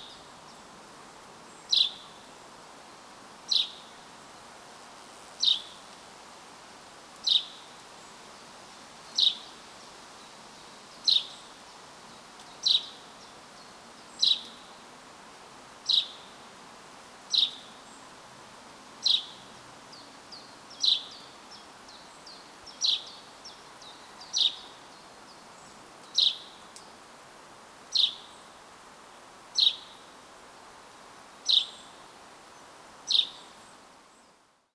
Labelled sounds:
Common Chaffinch (Fringilla coelebs)
- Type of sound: begging call